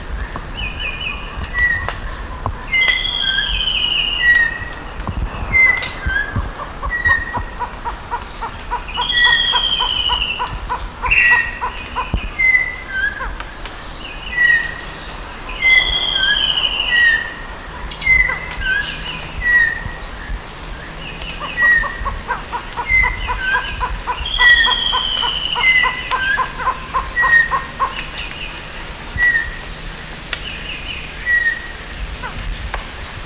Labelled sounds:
Yellow-backed Oriole (Icterus chrysater)
- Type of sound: song
- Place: Canopy Tower, Panama
- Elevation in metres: 240
- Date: 2000-12-26